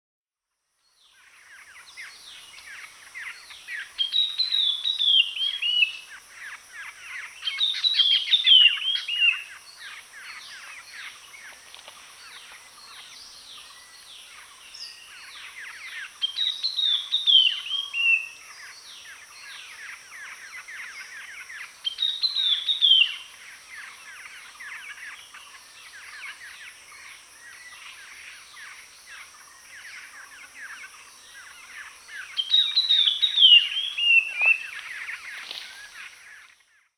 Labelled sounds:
Puff-throated Babbler (Pellorneum ruficeps)
- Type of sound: call, song
- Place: Tambon Mae Ai, Amphoe Mae Ai, Chang Wat Chiang Mai, Thailand
- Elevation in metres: 1300
- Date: 2016-03-06 09:30